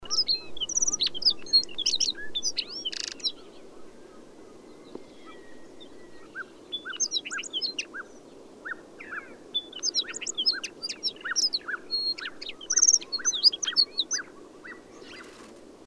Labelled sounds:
Altai Accentor (Prunella himalayana)
- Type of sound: song
- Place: Bayankhongorijn Khukh Nuur peak, Mongolia
- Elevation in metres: 3100
- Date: 2013-05-31 06:48
- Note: unknown ssp